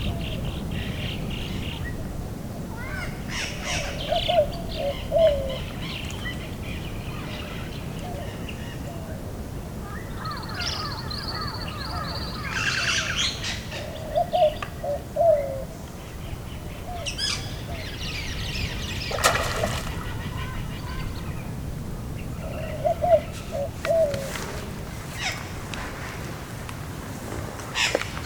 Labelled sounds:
White-fronted Amazon (Amazona albifrons)
- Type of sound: call